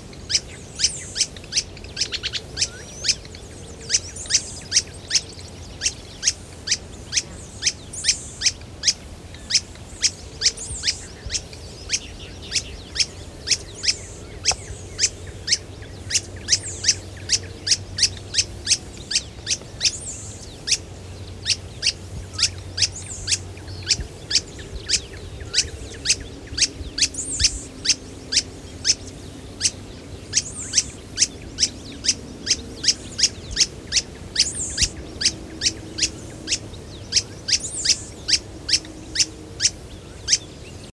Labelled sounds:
Necklaced Spinetail (Synallaxis stictothorax)
- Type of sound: call